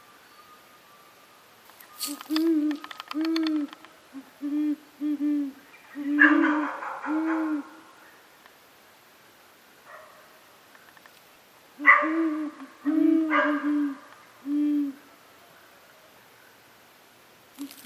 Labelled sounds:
Great Horned Owl (Bubo virginianus)
- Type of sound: song